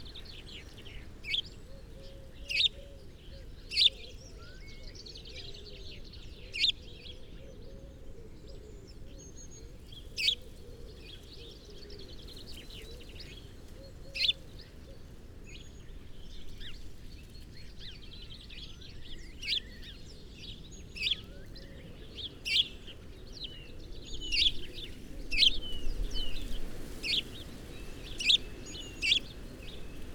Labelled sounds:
Eurasian Tree Sparrow (Passer montanus)
- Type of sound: call